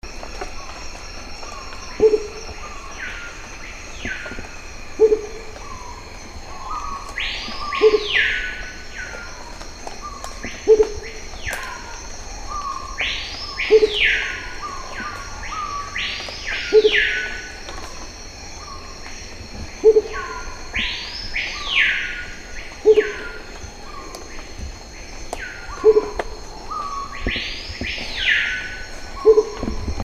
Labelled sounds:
Rufous Motmot (Baryphthengus martii)
- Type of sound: call
- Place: Itaituba, Para, Brazil
- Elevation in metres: 150
- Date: 2013-08-15 08:30